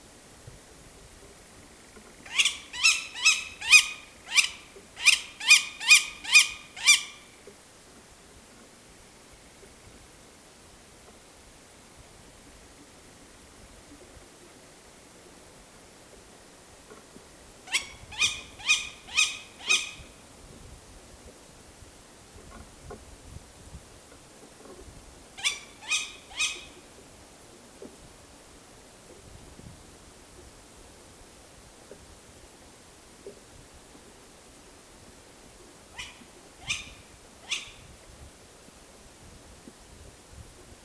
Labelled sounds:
Tawny Owl (Strix aluco)
- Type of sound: alarm call
- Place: Cannock Chase, Staffordshire, England, United Kingdom
- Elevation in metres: 190
- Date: 2022-06-07 01:33